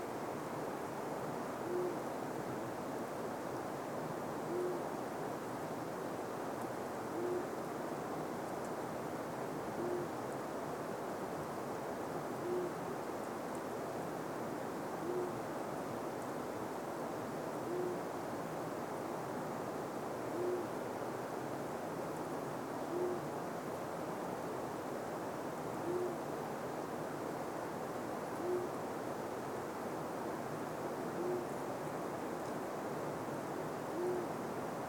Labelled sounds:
Long-eared Owl (Asio otus)
- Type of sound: song